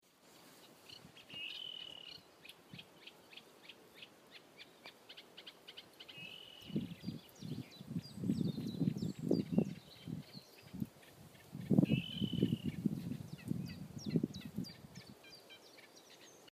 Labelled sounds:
Water Rail (Rallus aquaticus)
- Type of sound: call
- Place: Fouesnant, Finistère, Bretagne, France
- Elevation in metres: 0
- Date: 2016-05-05 09:30
- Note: in a reed bed on the ground, near the acrocephalus scrirpaceus. I think about a Rallus aquaticus, what about you? Thanks, Matt